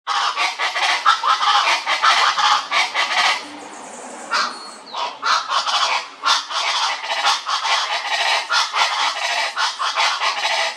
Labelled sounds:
Colombian Chachalaca (Ortalis columbiana)
- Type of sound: duet
- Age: adult
- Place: San Agustin, Huila, Colombia
- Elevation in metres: 1600
- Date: 2021-02-25 09:00